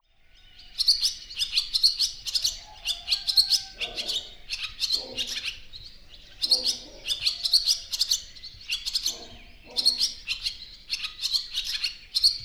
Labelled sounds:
Barn Swallow (Hirundo rustica)
- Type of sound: song
- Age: adult
- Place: Tierra de Tábara (near Escober de Tábara), Zamora, Castilla y León, Spain
- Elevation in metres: 800
- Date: 2023-05-05 06:42
- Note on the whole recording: Bird singing in the village